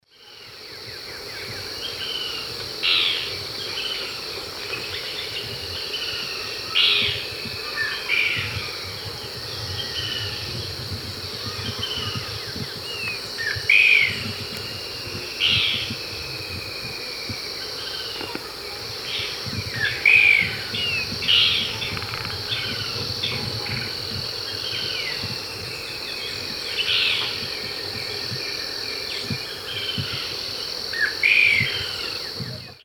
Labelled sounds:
Riparian Antbird (Cercomacroides fuscicauda)
- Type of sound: song
- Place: Napo: Tena, Ecuador
- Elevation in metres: 500
- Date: 1995-12-22 08:15